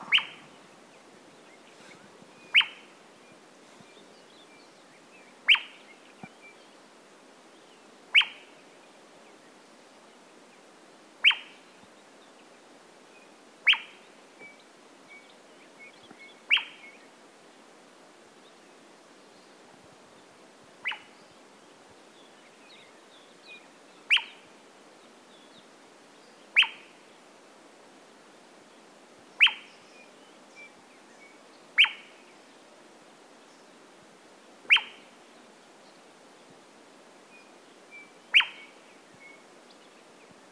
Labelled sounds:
Crimson-breasted Shrike (Laniarius atrococcineus)
- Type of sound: call
- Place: Ventersdorp, Southern DC, North West, South Africa
- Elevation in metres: 1500
- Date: 2018-06-08 07:30